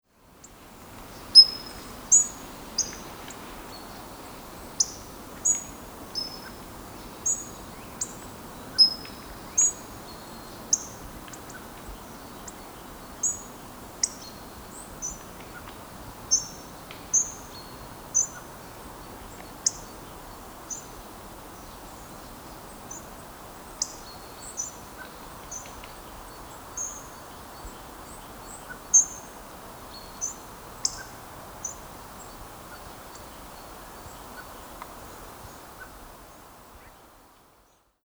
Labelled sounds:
Hawfinch (Coccothraustes coccothraustes)
- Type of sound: song
- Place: Naturpark Stromberg-Heuchelberg, Baden-Württemberg, Germany
- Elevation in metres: 340
- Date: 2015-02-15
- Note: Hidden in canopy of large fir tree. Afternoon in coniferous forest. Snow